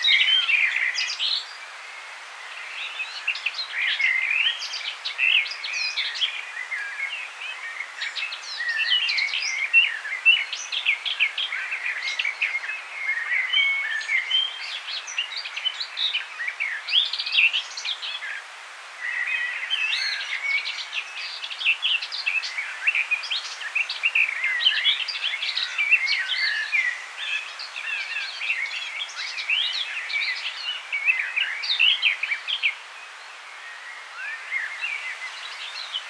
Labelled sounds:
Garden Warbler (Sylvia borin)
- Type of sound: song